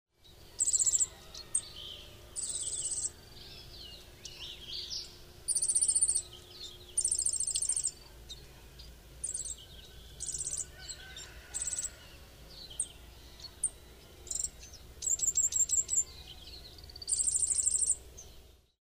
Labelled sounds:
Yellow-faced Grassquit (Tiaris olivaceus)
- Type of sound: song
- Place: Santa Ana, Petén, Guatemala
- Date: 2024-02-21 06:00